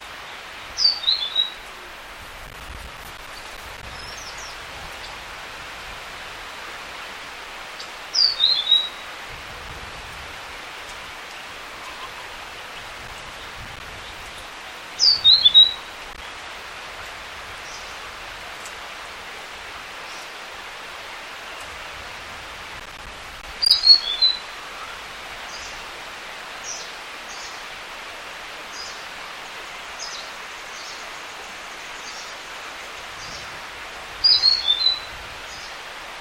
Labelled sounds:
Grey-headed Canary-flycatcher (Culicicapa ceylonensis)
- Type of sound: song
- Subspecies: ceylonensis
- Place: Horton Plains, Sri Lanka
- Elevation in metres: 2100
- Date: 2014-12-13 08:00